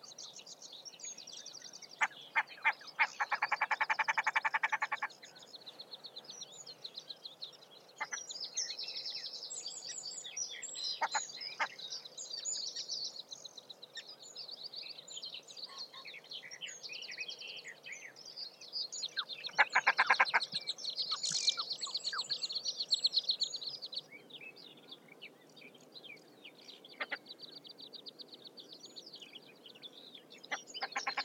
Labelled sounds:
Common Shelduck (Tadorna tadorna)